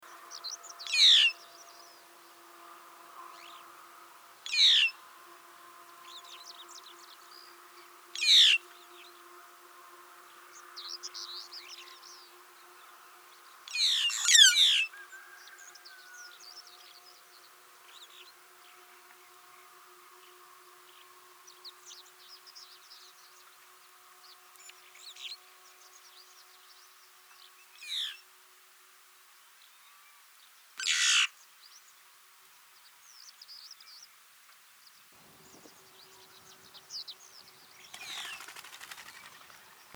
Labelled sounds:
White-headed Buffalo Weaver (Dinemellia dinemelli)
- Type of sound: call
- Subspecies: boehmi
- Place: Road past Engikaret, Monduli, Arusha Region, Tanzania
- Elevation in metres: 1400
- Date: 2017-11-12 07:06